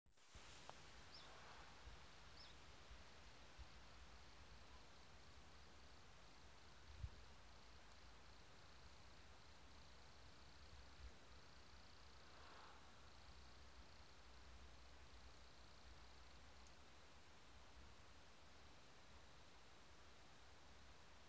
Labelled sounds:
Common Chiffchaff (Phylloscopus collybita)
- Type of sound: call
- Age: juvenile
- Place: Saint-Orens-de-Gameville, Haute-Garonne, Languedoc-Roussillon Midi-Pyrénées, France
- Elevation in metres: 190
- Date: 2016-09-20 20:00
- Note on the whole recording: In a hedge of oaks and shrubs (agricultural landscape) not very far from Toulouse at dusk. Possible juvenile